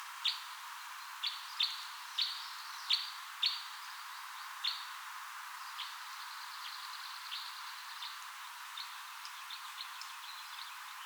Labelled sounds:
Red Crossbill (Loxia curvirostra)
- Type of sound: call
- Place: Baikal Ringing Station, Tankhoy, Irkutsk, Russian Federation
- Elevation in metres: 440
- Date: 2018-06-06 13:03